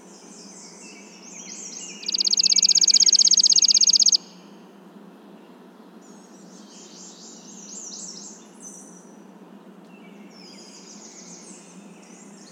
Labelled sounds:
Chipping Sparrow (Spizella passerina)
- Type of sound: song